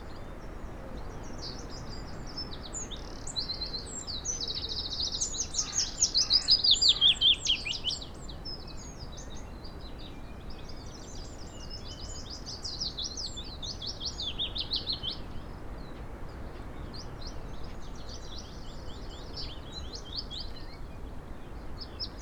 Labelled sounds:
Willow Warbler (Phylloscopus trochilus)
- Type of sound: song